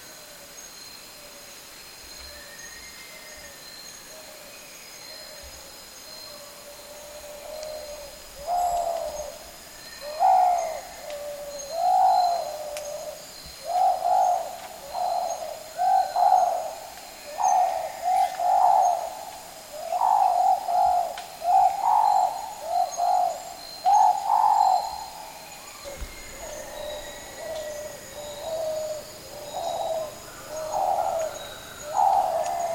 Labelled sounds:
Ochre-bellied Boobook (Ninox ochracea)
- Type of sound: song